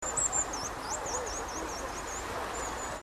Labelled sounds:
Coal Tit (Periparus ater)
- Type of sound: flight call
- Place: Sítio de Cabanas, São Vicente, Braga, Braga, Portugal
- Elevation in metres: 150
- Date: 2020-01-16 10:13